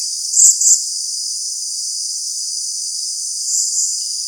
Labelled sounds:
Vernal Hanging Parrot (Loriculus vernalis)
- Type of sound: song
- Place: Manipur NP (aka Mt Harriet) gate, India
- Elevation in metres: 117
- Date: 2022-04-14 07:18